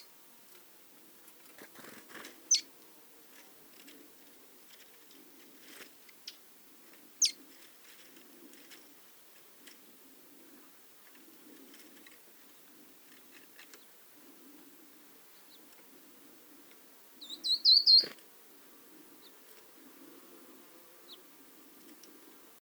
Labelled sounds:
Verdin (Auriparus flaviceps)